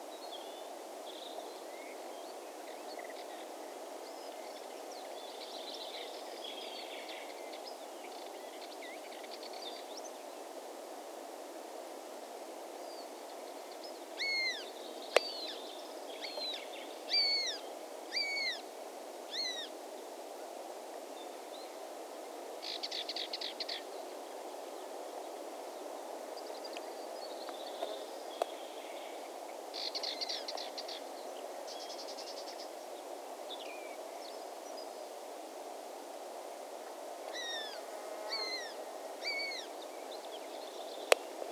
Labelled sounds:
Montagu's Harrier (Circus pygargus)
- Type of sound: call